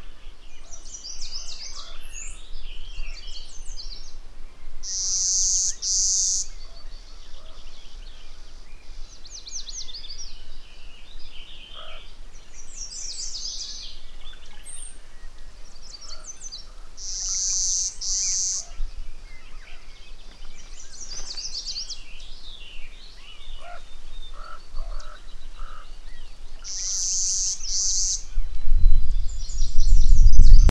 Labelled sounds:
Clay-colored Sparrow (Spizella pallida)
- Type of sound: song